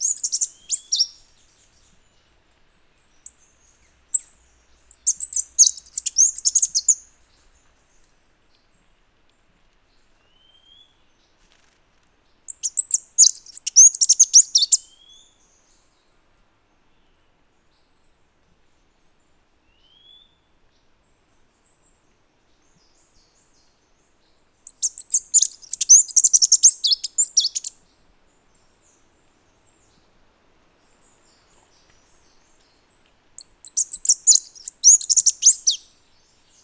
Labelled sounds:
Sooty-capped Bush Tanager (Chlorospingus pileatus)
- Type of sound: song